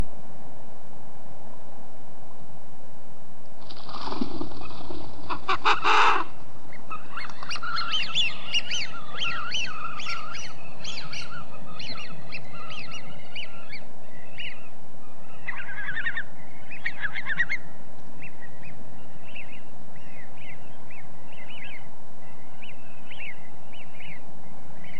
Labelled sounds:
Eurasian Wigeon (Mareca penelope)
- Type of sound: nocturnal flight call
- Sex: female
- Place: Ballyvoge, Cork, County Cork, Ireland
- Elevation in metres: 50
- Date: 2021-10-10 03:00